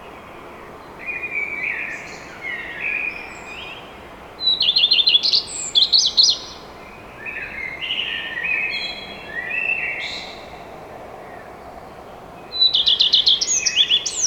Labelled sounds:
Common Redstart (Phoenicurus phoenicurus)
- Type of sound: song